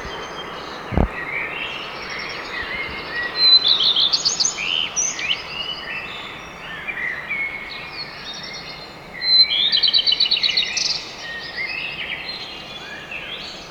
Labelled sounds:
Common Redstart (Phoenicurus phoenicurus)
- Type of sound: song